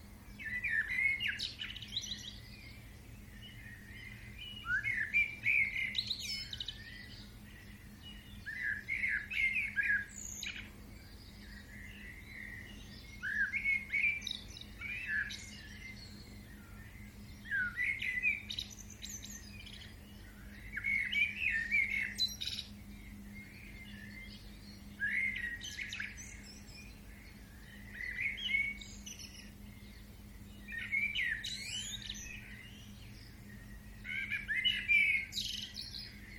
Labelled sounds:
Common Blackbird (Turdus merula)
- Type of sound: song